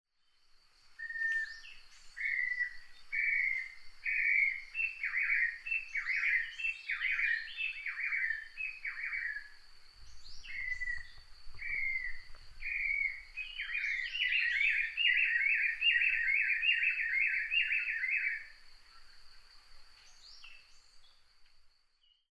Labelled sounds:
Singing Quail (Dactylortyx thoracicus)
- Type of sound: song
- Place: Juayua, Sonsonate, El Salvador
- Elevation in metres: 1800
- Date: 2016-06-27 14:00